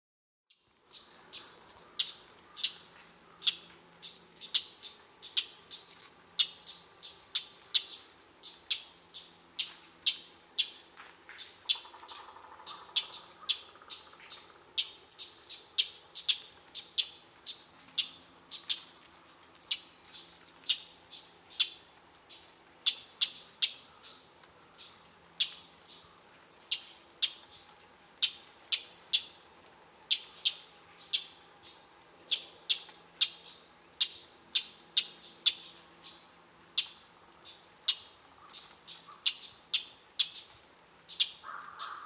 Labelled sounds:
Common Yellowthroat (Geothlypis trichas)
- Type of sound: call
- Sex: male
- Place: Bear Lake trail, Everglades National Park, Florida, United States
- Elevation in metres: 0
- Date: 2014-02-07 07:41
- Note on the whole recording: low, in the weeds, under the mangroves; Common Yellowthroat in background not seen